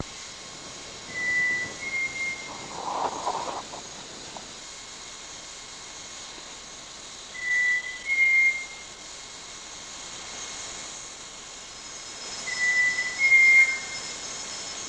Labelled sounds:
Bornean Wren-Babbler (Ptilocichla leucogrammica)
- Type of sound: song
- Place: Sabah, Malaysia
- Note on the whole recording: Previously published on AVoCet as AV5564. Certainty: 100%. ID determined by: not specifically indicated; recordist normally sees birds recorded and indicates if any question; matches XC cuts. GPS: very rough estimate from Google Earth. Habitat: primary forest. Recorded December 1989